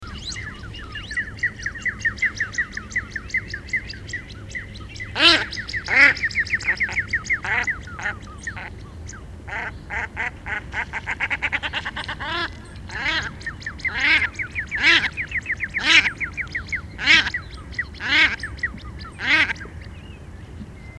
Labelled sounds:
Common Shelduck (Tadorna tadorna)
- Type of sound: call
- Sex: female, male
- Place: Hillion, Côtes-d'Armor, Bretagne, France
- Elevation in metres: 0
- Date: 2016-04-18 20:00
- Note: A pair in flight and laying down on the sand: display calls